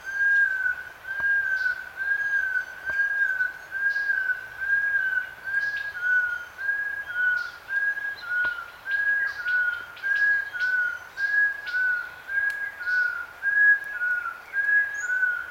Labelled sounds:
Barred Long-tailed Cuckoo (Cercococcyx montanus)
- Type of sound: song
- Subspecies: patulus
- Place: Kiambu County, Kenya
- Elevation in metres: 2200
- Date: 2019-03-10 08:00